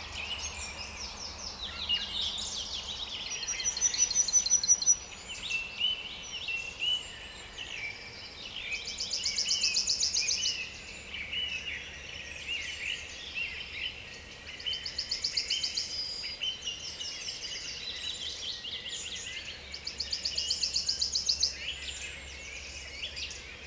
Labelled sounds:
Tree Pipit (Anthus trivialis)